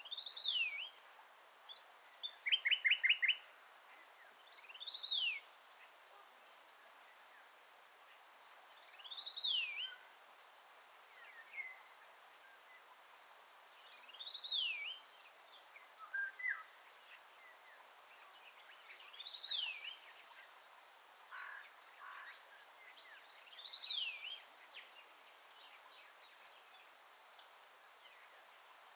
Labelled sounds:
Streaked Laughingthrush (Trochalopteron lineatum)
- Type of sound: subsong